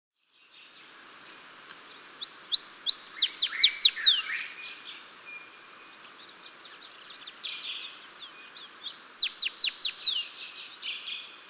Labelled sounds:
Striped Pipit (Anthus lineiventris)
- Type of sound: song
- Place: Mutinondo Wilderness area, Northern Province, Zambia
- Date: 2016-09-12 07:00